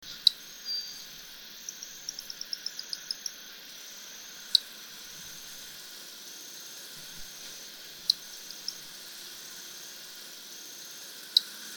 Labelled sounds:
Fork-tailed Flycatcher (Tyrannus savana)
- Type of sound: call
- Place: Três Lagoas, Mato Grosso do Sul, Brazil
- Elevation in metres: 320
- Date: 2016-10-22 07:00
- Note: FCF1946 - Fonoteca Casa da Floresta